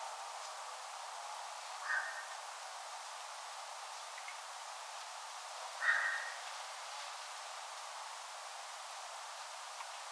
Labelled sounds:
Black-crowned Night Heron (Nycticorax nycticorax)
- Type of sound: flight call
- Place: tuin Guus, Amsterdam, Laplacestraat, Netherlands
- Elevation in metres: 0
- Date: 2019-05-28 03:01
- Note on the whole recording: Recorded in an urban garden in Amsterdam-Watergraafsmeer (east part of the city), surrounded by houses of 10 meters high. The garden itself is at 5 meter below sea level ... There is a free flying colony in Artis (the Amsterdam zoo), in an distance of 3 km